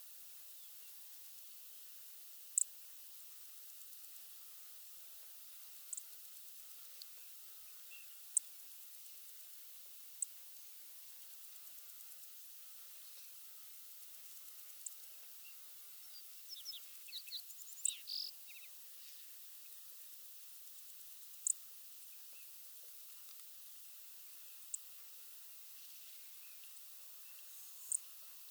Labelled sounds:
Grasshopper Sparrow (Ammodramus savannarum)
- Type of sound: call